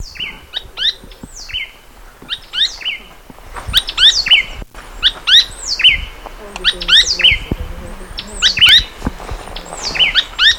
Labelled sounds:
Grey-breasted Wood Wren (Henicorhina leucophrys)
- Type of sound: song, short
- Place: Ecuador Bellavista, Tandayapa, Ecuador
- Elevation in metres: 2200
- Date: 1998-03-01